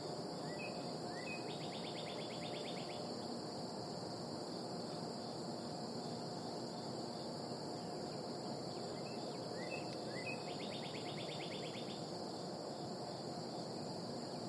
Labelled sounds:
Northern Cardinal (Cardinalis cardinalis)